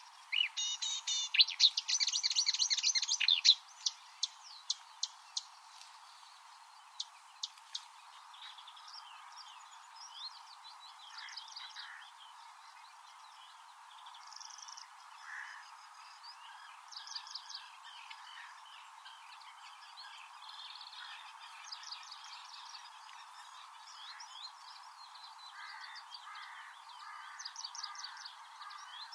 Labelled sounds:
Marsh Warbler (Acrocephalus palustris)
- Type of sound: song